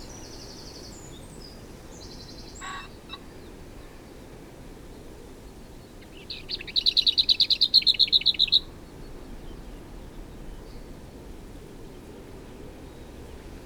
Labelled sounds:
Lesser Whitethroat (Curruca curruca)
- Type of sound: song